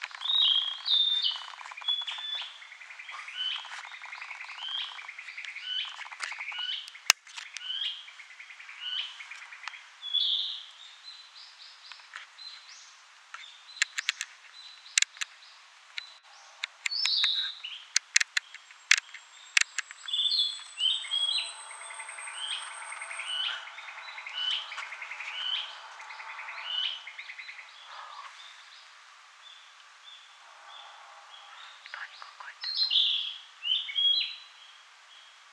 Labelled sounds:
Narcissus Flycatcher (Ficedula narcissina)
- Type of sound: song
- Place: Saiko Wild Bird Forest Park, Yamanashi, Japan
- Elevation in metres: 950
- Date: 2016-07-05 16:08
- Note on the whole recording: Mimic of Meimuna opalifera